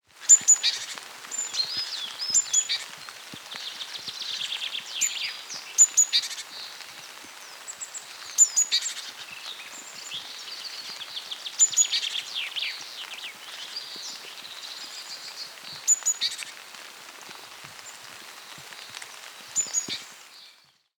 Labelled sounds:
Great Tit (Parus major)
- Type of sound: alarm call
- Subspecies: intermedius
- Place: Darkesh, Maneh Va Samalqan, North Khorasan Province, Iran
- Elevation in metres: 1800
- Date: 2022-04-30 14:20